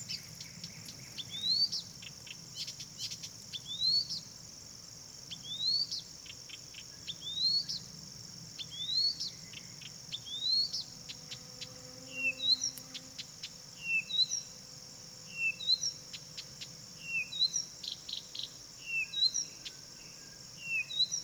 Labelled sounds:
Blyth's Reed Warbler (Acrocephalus dumetorum)
- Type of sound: song